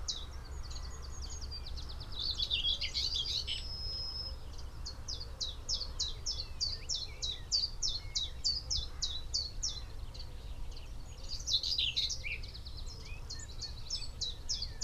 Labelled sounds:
Common Chiffchaff (Phylloscopus collybita)